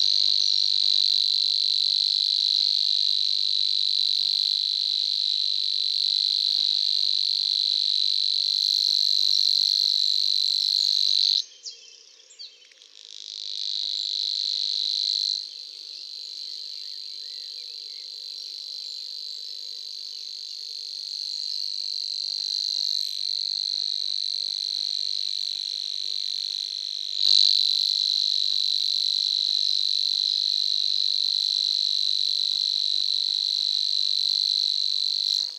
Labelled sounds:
Savi's Warbler (Locustella luscinioides)
- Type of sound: song